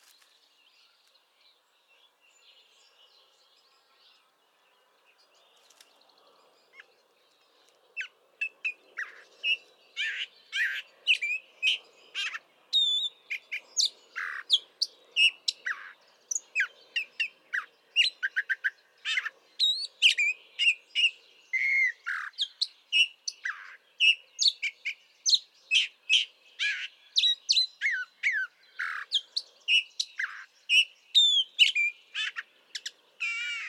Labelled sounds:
Ocellated Thrasher (Toxostoma ocellatum)
- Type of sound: song